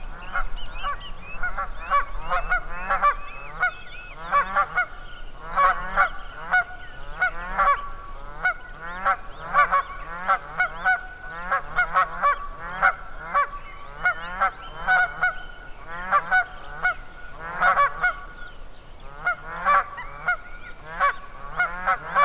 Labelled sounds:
Canada Goose (Branta canadensis)
- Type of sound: call